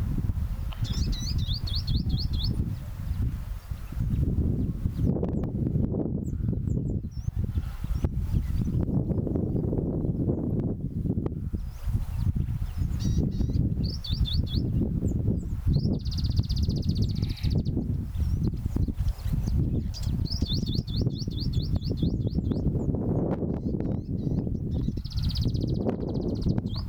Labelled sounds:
Dusky Sunbird (Cinnyris fuscus)
- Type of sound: call